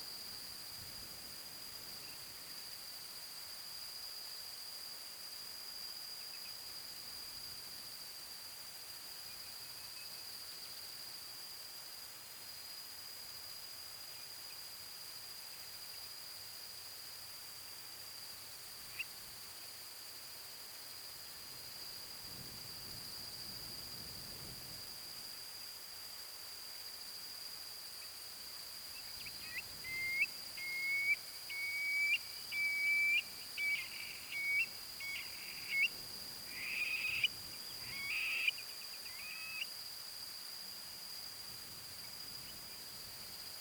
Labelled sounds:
Eurasian Stone-curlew (Burhinus oedicnemus)
- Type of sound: song